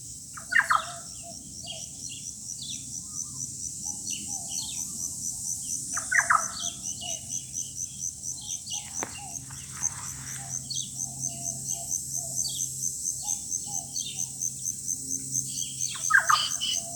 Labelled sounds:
Green Oriole (Oriolus flavocinctus)
- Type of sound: call
- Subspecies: flavocinctus
- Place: Muirhead, City of Darwin, Northern Territory, Australia
- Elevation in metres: 20
- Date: 2023-01-21 08:04